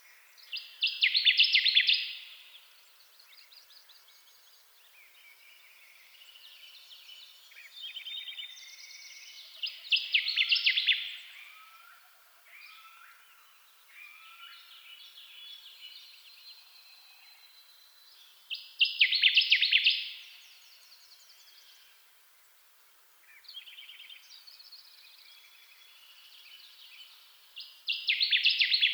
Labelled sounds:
Connecticut Warbler (Oporornis agilis)
- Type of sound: song